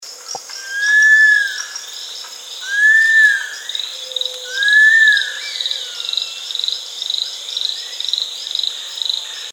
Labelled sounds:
Long-billed Woodcreeper (Nasica longirostris)
- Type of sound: song
- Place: Careiro da Varzea, AM, Brazil
- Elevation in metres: 20
- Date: 2006-01-29 08:30